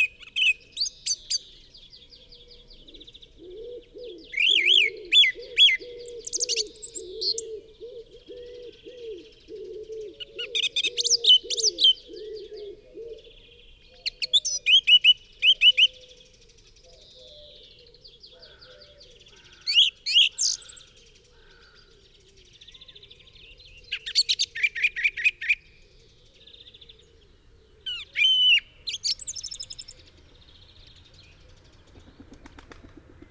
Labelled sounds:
Song Thrush (Turdus philomelos)
- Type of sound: song